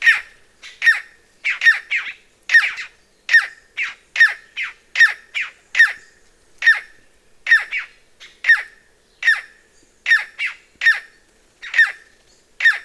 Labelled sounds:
Scarlet-throated Tanager (Compsothraupis loricata)